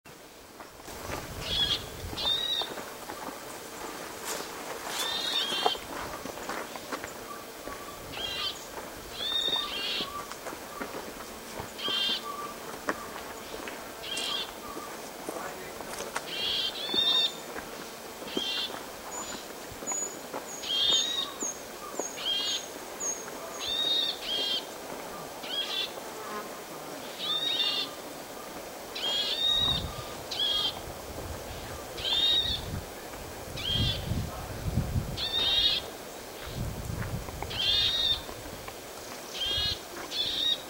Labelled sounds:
Chestnut-vented Nuthatch (Sitta nagaensis)
- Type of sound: call, song
- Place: Mount Victoria, Myanmar
- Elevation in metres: 2800
- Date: 2013-11-17 09:30